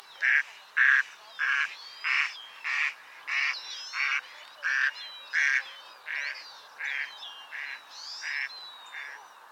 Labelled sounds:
Mexican Duck (Anas diazi)
- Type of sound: flight call
- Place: Parque Estatal Sierra Morelos, Toluca de Lerdo, Toluca, Estado de México, Mexico
- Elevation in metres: 2700
- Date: 2021-08-19 07:30